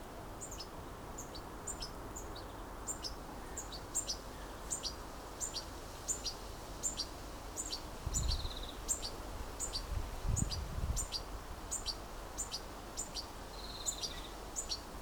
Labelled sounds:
European Goldfinch (Carduelis carduelis)